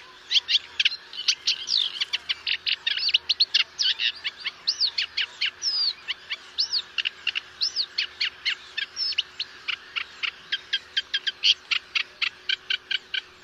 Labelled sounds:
African Reed Warbler (Acrocephalus baeticatus)
- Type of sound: song